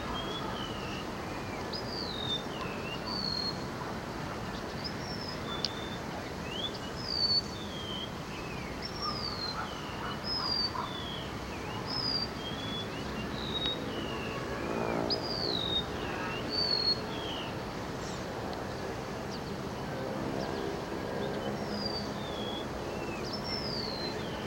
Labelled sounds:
Golden-bellied Gerygone (Gerygone sulphurea)
- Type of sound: song